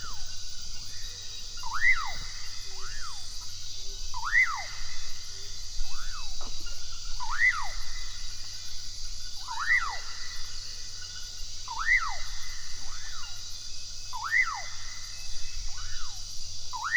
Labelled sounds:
Pauraque (Nyctidromus albicollis)
- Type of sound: song